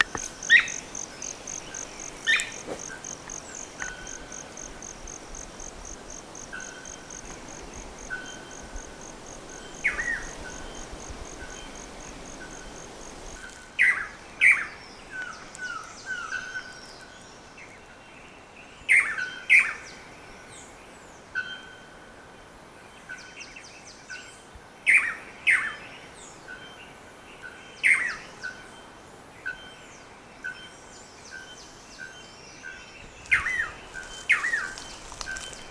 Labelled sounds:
Blue Manakin (Chiroxiphia caudata)
- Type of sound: song
- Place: Macaé de Cima, Nova Friburgo, RJ, Brazil
- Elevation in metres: 1200
- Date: 2022-09-22 12:00